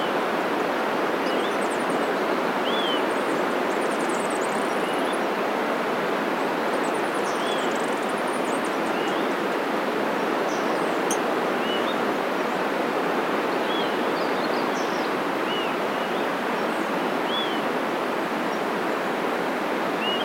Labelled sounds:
Smoke-colored Pewee (Contopus fumigatus)
- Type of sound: song